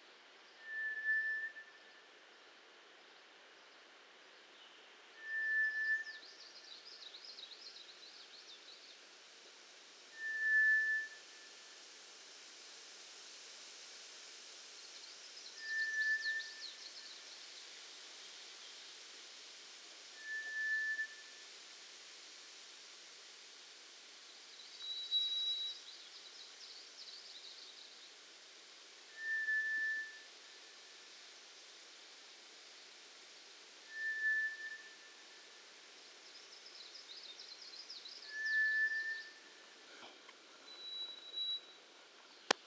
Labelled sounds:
White's Thrush (Zoothera aurea)
- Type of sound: song